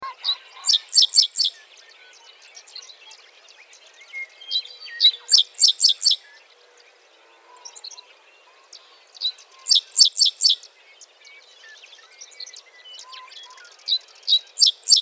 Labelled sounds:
Dickcissel (Spiza americana)
- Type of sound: song
- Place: United States Lake County, South Dakota, United States
- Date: 2007-06-10 05:25